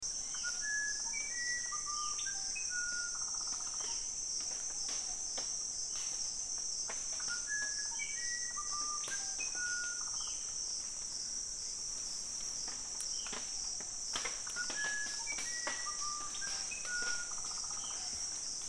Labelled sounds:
Musician Wren (Cyphorhinus arada)
- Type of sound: song
- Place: Cocha Klaus, Parque Nacional del Manu, Peru
- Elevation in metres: 340
- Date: 2017-07-07 11:30
- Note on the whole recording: -No editado. -Tipo de vegetación: bosque maduro con presencia de Ficus maxima, a 1 km. -En el fondo se escuchan frutos de Ficus maxima cayendo por acción de monos choros (Lagothrix lagotricha)